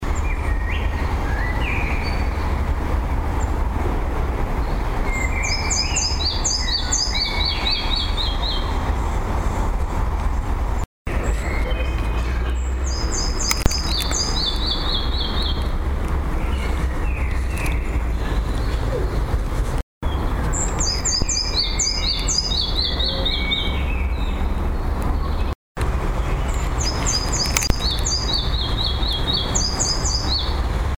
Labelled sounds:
Red-breasted Flycatcher (Ficedula parva)
- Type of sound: call, song
- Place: 1020 Wien, Engerthstrasse 139, Austria
- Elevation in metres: 170
- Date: 2012-05-10 07:40
- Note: 2cy bird, without red breast, 'female type', stopping migrant